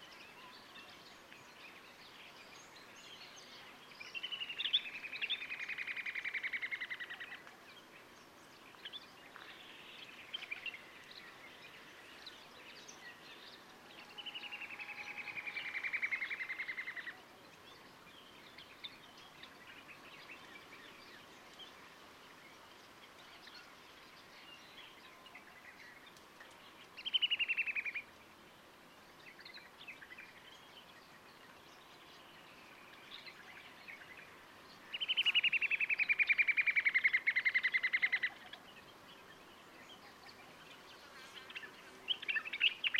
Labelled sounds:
Common Babbler (Argya caudata)